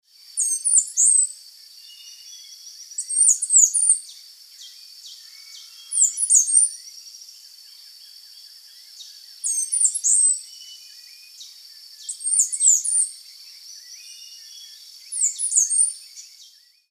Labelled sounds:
White-browed Brushfinch (Arremon torquatus)
- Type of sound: song
- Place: Acambuco, Tartagal, Salta, Argentina
- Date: 2005-10-03